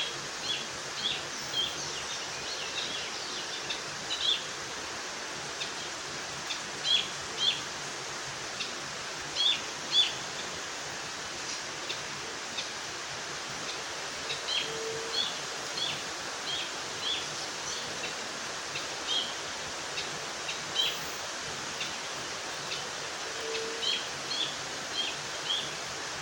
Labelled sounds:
Red-crowned Ant Tanager (Habia rubica)
- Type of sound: call